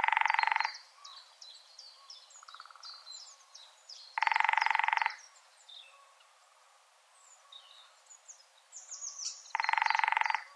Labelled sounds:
Lesser Spotted Woodpecker (Dryobates minor)
- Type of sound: drumming